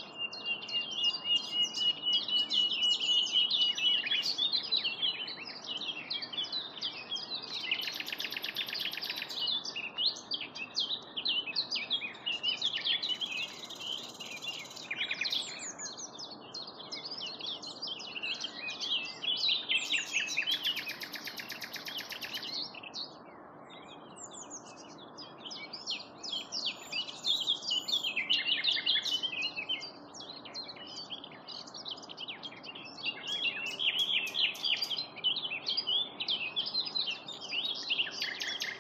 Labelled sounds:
Common Nightingale (Luscinia megarhynchos)
- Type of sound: song